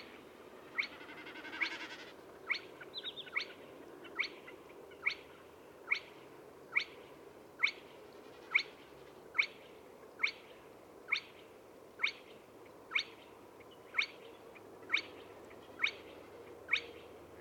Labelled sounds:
Spotted Crake (Porzana porzana)
- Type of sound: song